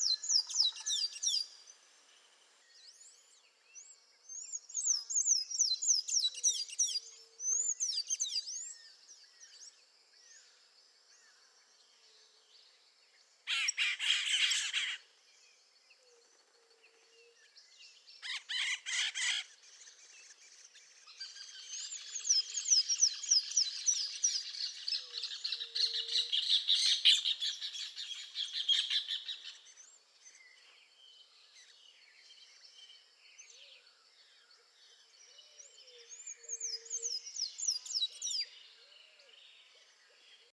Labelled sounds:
Sayaca Tanager (Thraupis sayaca)
- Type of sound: song